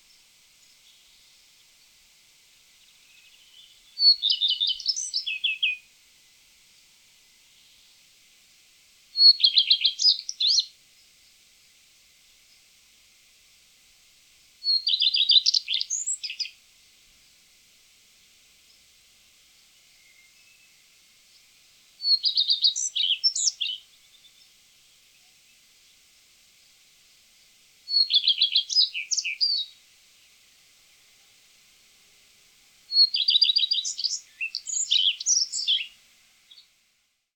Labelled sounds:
Common Redstart (Phoenicurus phoenicurus)
- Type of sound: song